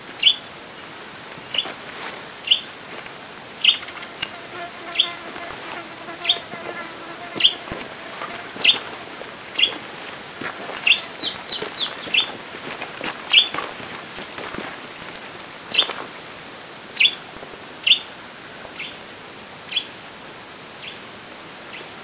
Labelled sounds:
Red Tanager (Piranga flava)
- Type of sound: call
- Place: Santa Rita do Novo Destino, Goiás, Chácara Jayrson, Brazil
- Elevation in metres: 500
- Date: 2022-05-01 9:30